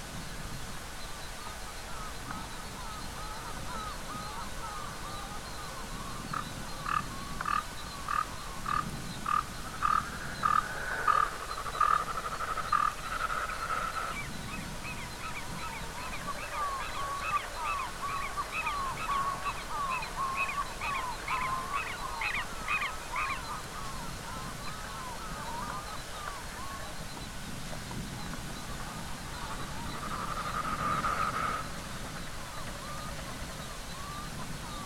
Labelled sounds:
Giant Snipe (Gallinago undulata)
- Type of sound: ID certainty 100%. (Archiv. tape 381 side A track 17 seq. B)